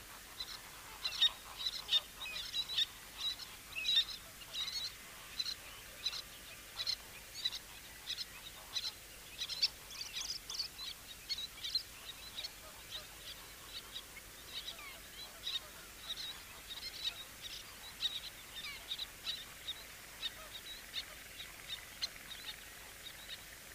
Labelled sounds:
Little Tern (Sternula albifrons)